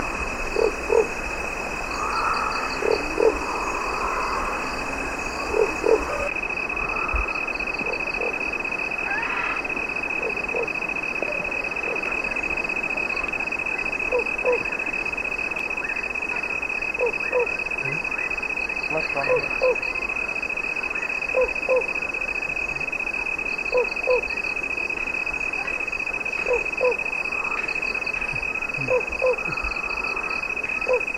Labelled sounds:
Tanimbar Boobook (Ninox forbesi)
- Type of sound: call, song
- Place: Yamdena, West Maluku Tenggara, Maluku, Indonesia
- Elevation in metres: 90
- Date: 2014-10-20 19:00